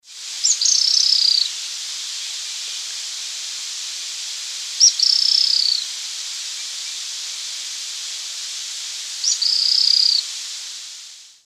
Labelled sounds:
Straneck's Tyrannulet (Serpophaga griseicapilla)
- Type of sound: song
- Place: Establecimiento Los Picasos, Tres Marias, Formosa, Argentina
- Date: 2005-05-20